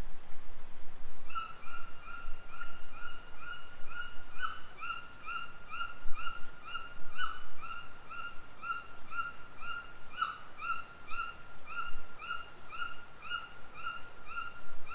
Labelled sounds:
White-throated Toucan (Ramphastos tucanus)
- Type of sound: song